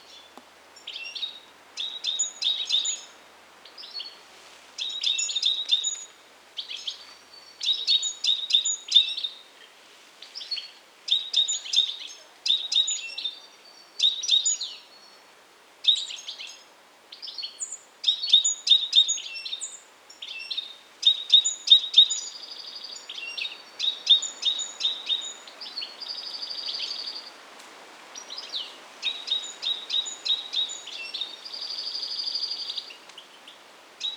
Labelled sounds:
Great Tit (Parus major)
- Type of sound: song